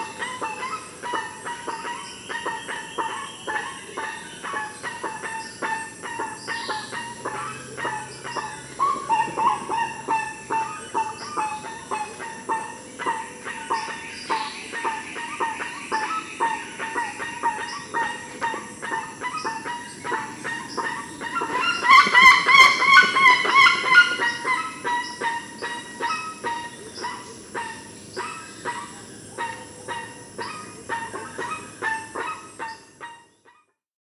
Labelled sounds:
Crested Guan (Penelope purpurascens)
- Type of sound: call